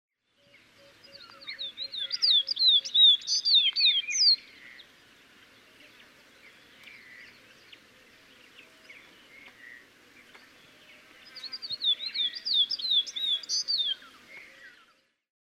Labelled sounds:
Southern Grosbeak-Canary (Crithagra buchanani)
- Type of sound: song
- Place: Near Lembeni, Kilimanjaro, Tanzania
- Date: 2019-10-31 09:00